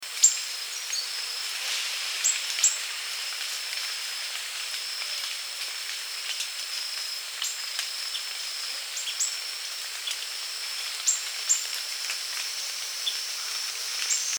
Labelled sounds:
Cinereous Tit (Parus cinereus)
- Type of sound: call
- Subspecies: cinereus
- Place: Gunung Rinjani, above Senaru, Lombok, West Nusa Tenggara, Indonesia
- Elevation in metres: 700
- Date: 2012-11-13 13:27
- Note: high pitched calls. Probably same bird as XC166687